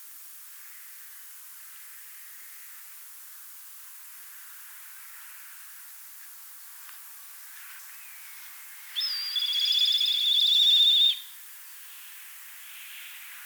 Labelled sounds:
Black Kite (Milvus migrans)